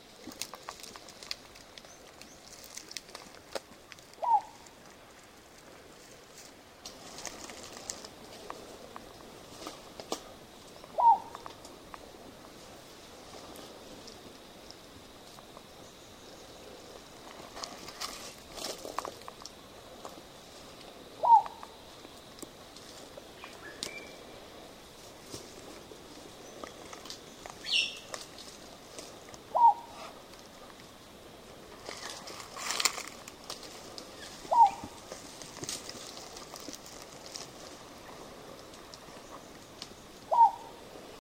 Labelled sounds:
Rufous-headed Ground Roller (Atelornis crossleyi)
- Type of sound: call